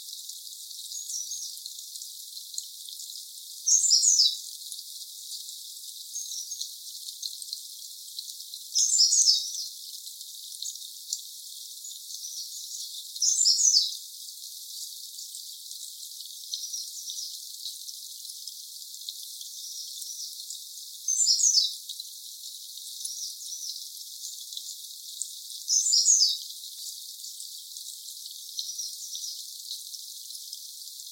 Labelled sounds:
Ashy-throated Warbler (Phylloscopus maculipennis)
- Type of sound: song